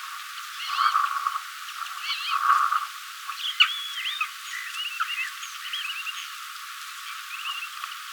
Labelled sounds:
Common Starling (Sturnus vulgaris)
- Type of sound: imitation, song
- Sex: male
- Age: adult
- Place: Borskiy Rayon, Nizhegorodskaya oblast', Russian Federation
- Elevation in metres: 70
- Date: 2020-05-05 11:26